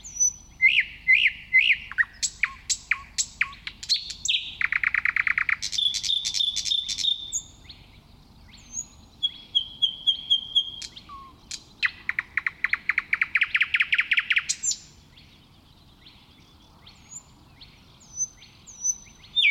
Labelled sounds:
Thrush Nightingale (Luscinia luscinia)
- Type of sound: song